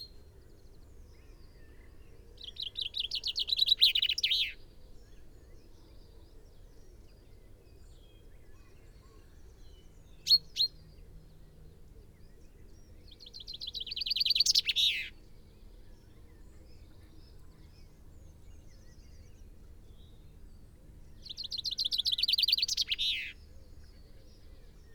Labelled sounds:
Common Chaffinch (Fringilla coelebs)
- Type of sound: song
- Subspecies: coelebs
- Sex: male
- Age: adult
- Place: Ryedale District, (near Helperthorpe), North Yorkshire, England, United Kingdom
- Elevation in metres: 80
- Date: 2020-04-03 06:12
- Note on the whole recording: Chaffinch song ... dpa 4060s in parabolic to MixPre3 ... not filtered ... background noise